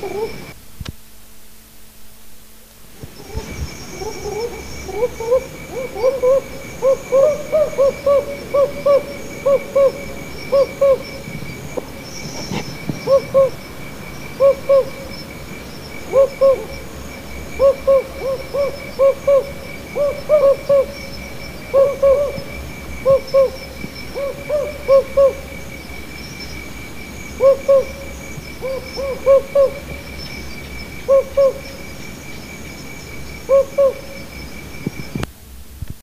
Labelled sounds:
Timor Boobook (Ninox fusca)
- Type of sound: call